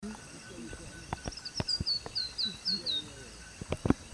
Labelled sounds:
Green Crombec (Sylvietta virens)
- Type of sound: song
- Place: Odumase Abrafo, Twifo, Central, Ghana
- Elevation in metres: 180
- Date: 2015-12-02 09:00